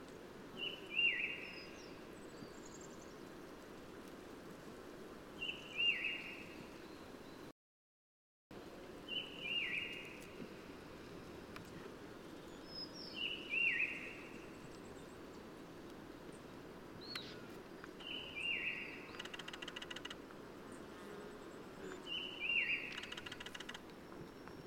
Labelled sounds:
White-whiskered Laughingthrush (Trochalopteron morrisonianum)
- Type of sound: song
- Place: Yakou, Taiwan
- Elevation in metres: 2900
- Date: 2021-03-19 13:00